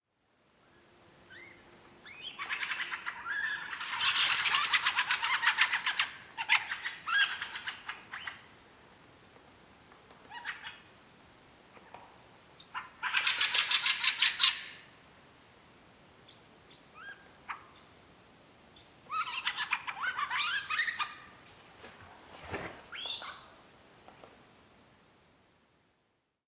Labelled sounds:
Fieldfare (Turdus pilaris)
- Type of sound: call
- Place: Stor-Bränntjärnmyran, Vindeln Municipality, Västerbottens län, Sweden
- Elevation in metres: 220
- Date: 2021-09-18 17:00